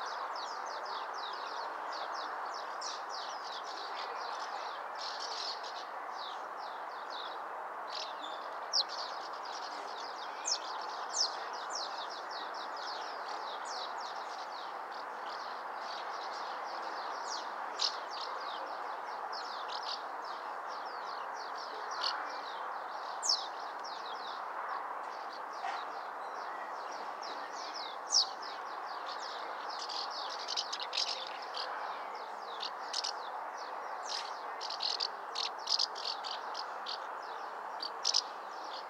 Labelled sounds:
Common House Martin (Delichon urbicum)
- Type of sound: flight call